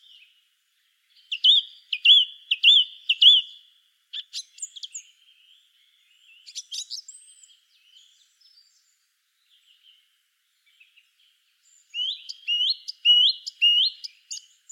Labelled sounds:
Song Thrush (Turdus philomelos)
- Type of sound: song